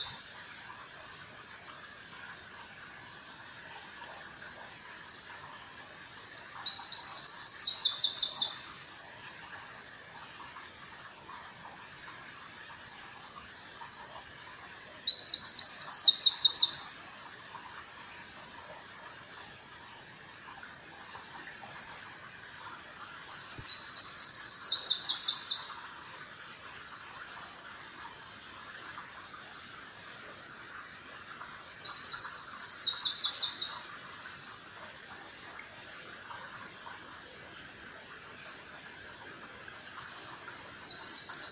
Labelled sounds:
Dull-mantled Antbird (Sipia laemosticta)
- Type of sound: song